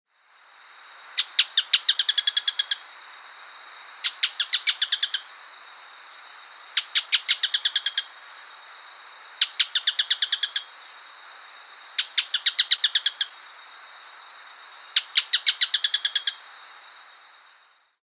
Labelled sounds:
Canebrake Groundcreeper (Clibanornis dendrocolaptoides)
- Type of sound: song
- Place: PN Iguazu, Yacaratia, Misiones, Argentina
- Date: 1990-11-29